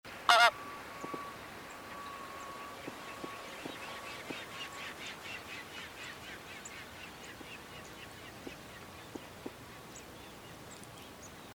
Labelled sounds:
Greater Flamingo (Phoenicopterus roseus)
- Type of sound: flight call
- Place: Stagno Mare Pauli, Sardegna, Italy
- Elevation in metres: 0
- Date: 2018-08-01